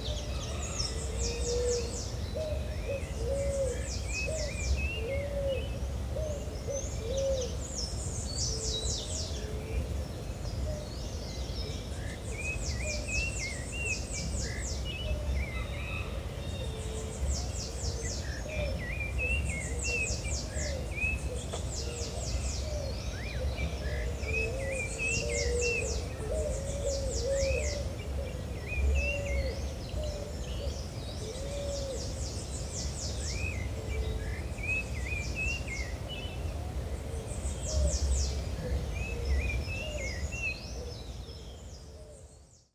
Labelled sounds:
Rufous-bellied Thrush (Turdus rufiventris)
- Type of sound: song